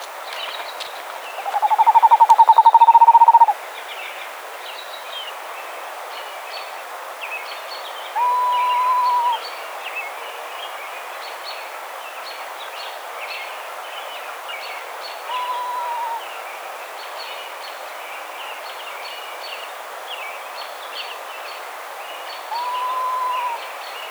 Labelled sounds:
Eastern Screech Owl (Megascops asio)
- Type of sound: song
- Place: Boulder, Boulder County, Colorado, United States
- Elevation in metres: 1600
- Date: 2016-04-02 06:12
- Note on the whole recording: One of two Eastern Screech-Owls near Boulder Creek. This one sings the secondary song, then four bouts of the primary song, then the secondary song, then three more bouts of the primary song, then the secondary song again. (Low-frequency noise filtered out, and some clicks removed.)